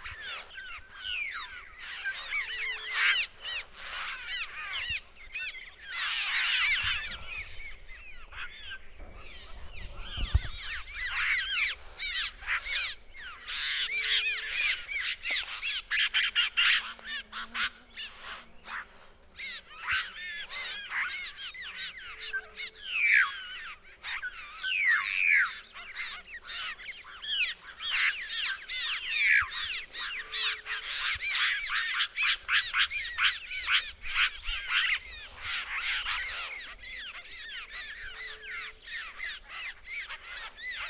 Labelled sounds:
Red-rumped Cacique (Cacicus haemorrhous)
- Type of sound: song